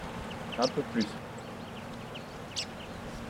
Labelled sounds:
Blyth's Pipit (Anthus godlewskii)
- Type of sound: flight call
- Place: Carolles, Manche, Normandie, France
- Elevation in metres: 60
- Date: 2022-11-05 09:45
- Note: En migration active. Sonothèque des oiseaux de Carolles et de la baie du Mont-Saint-Michel. Association de Défense de la Vallée du Lude et des sites environnants. Enregistrement Sébastien Provost